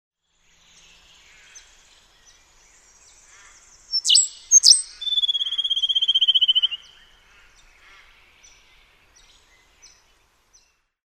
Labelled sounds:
Rufous Songlark (Cincloramphus mathewsi)
- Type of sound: song
- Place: One Eye State Forest, Heathcote, Victoria, Australia
- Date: 2023-10-15 14:00